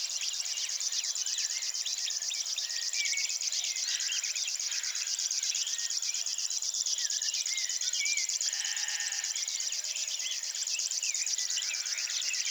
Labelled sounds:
River Warbler (Locustella fluviatilis)
- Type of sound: song